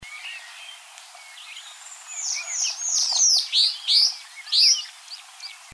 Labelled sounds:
Baglafecht Weaver (Ploceus baglafecht)
- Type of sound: call
- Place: Ngorongoro Conservation Area (crater rim), Arusha, Tanzania
- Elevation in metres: 2200
- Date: 2011-11-14 07:07
- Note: Two birds feeding on insects gleaned from a wall